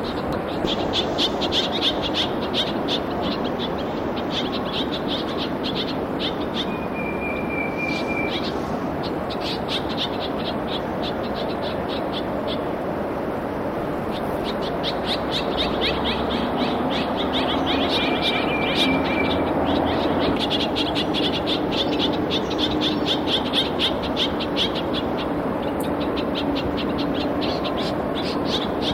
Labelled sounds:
Great Woodswallow (Artamus maximus)
- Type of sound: song